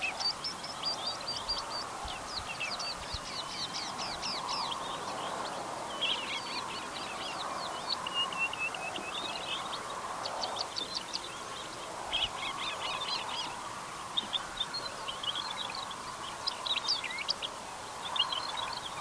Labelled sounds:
Melodious Lark (Mirafra cheniana)
- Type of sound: song